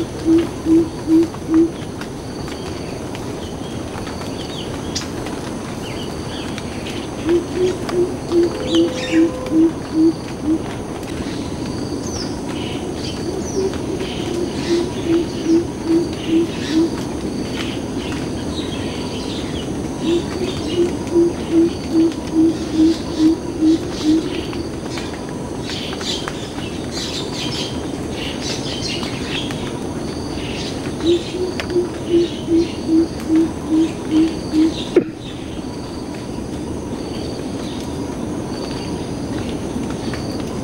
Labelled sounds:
Greater Coucal (Centropus sinensis)
- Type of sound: call